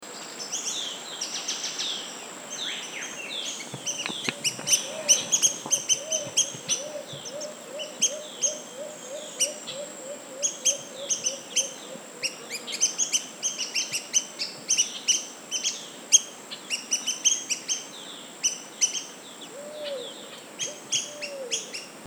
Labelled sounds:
Scaly-breasted Honeyeater (Lichmera squamata)
- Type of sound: call
- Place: Tanimbar, nr Kormomolin, Yamdena Island, Maluku, Indonesia
- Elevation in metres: 90
- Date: 2013-10-13 09:21